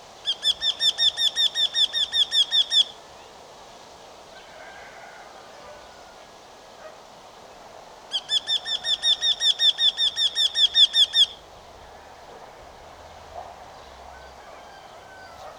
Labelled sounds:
Eurasian Wryneck (Jynx torquilla)
- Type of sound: song